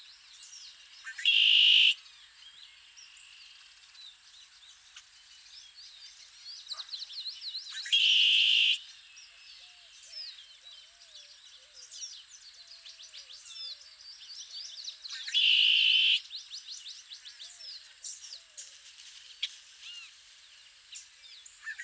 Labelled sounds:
Red-winged Blackbird (Agelaius phoeniceus)
- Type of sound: song
- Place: Guadalupe Hidalgo, San Lorenzo Cacaotepec, Oaxaca, Mexico
- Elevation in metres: 1600
- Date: 2023-05-29 07:38